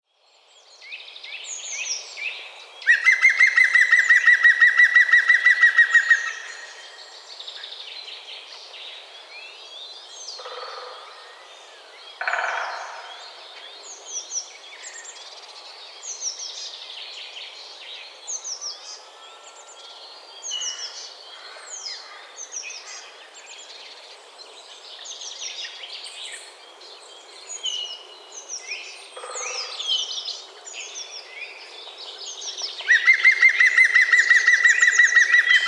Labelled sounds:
European Green Woodpecker (Picus viridis)
- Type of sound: song
- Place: Naturpark Stromberg-Heuchelberg, Baden-Württemberg, Germany
- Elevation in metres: 300
- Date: 2015-03-06
- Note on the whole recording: Natural intervals. Edge of deciduous forest. Morning